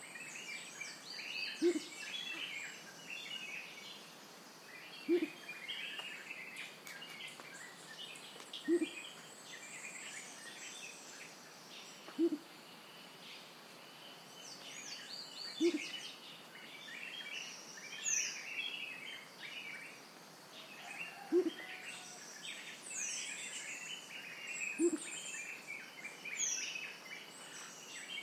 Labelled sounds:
Rufous Motmot (Baryphthengus martii)
- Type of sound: call
- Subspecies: semirufus
- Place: Mindo, Pichincha, Ecuador
- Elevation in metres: 1200
- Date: 2015-02-02 06:30